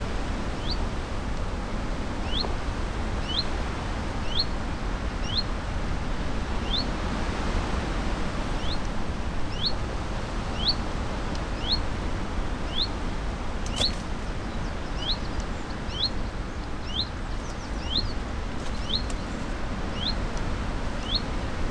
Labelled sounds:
Common Chiffchaff (Phylloscopus collybita)
- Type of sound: bill snaps, call, song
- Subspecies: collybita
- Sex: male
- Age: adult
- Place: Ryedale District, (near Helperthorpe), North Yorkshire, England, United Kingdom
- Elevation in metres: 80
- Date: 2022-05-27 05:15
- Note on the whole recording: Chiffchaff song ... call ... xlr SASS pointing skyawards on tripod to Zoom H5 ... unattended time edited from extended recording ... windy